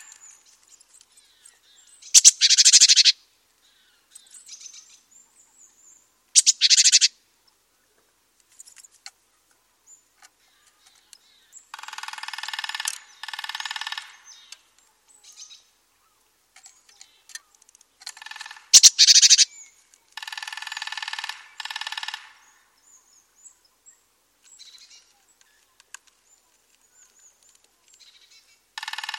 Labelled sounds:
Lesser Spotted Woodpecker (Dryobates minor)
- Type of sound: drumming